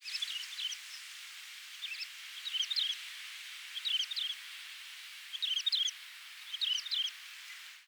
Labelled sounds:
Woodlark (Lullula arborea)
- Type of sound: flight call
- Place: Goedereede (near Ouddorp), Goeree-Overflakkee, South Holland, Netherlands
- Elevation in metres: 10
- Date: 2014-11-08 12:00